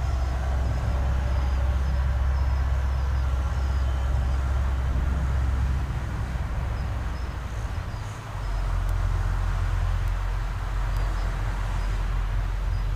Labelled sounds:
White-rumped Swift (Apus caffer)
- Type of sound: begging call